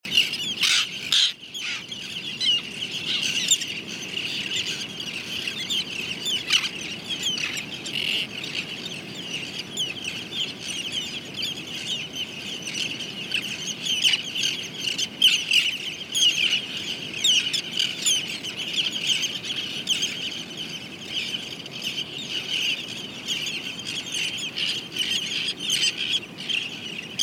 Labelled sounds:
Roseate Tern (Sterna dougallii)
- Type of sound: alarm call, call, flight call
- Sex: female, male
- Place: Bird Island, South Africa
- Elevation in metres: 10
- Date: 2015-08-10 13:00
- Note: Mixed calls from adults and juveniles from within a breeding colony of about 100 pairs